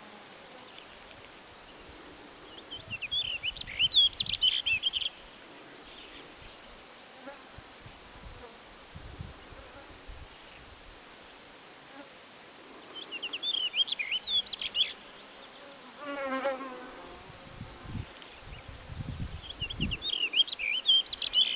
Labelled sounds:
Common Rock Thrush (Monticola saxatilis)
- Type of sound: song